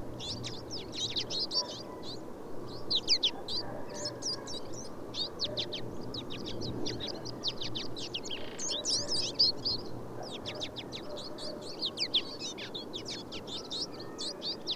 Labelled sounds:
Twite (Linaria flavirostris)
- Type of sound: song